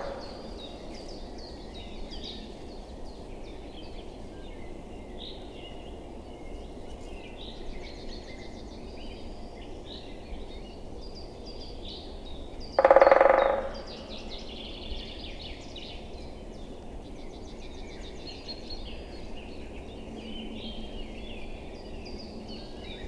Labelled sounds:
Great Spotted Woodpecker (Dendrocopos major)
- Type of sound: drumming